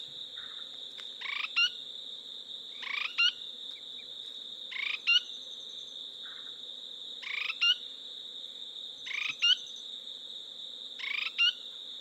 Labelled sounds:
Chestnut-throated Spinetail (Synallaxis cherriei)
- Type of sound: song
- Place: Quebrada Upaquihua, San Martin dept., Peru
- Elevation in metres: 260
- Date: 2015-06-27 08:00